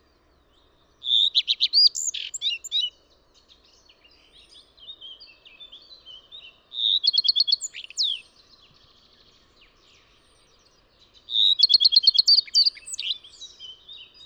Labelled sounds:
Common Redstart (Phoenicurus phoenicurus)
- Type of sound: song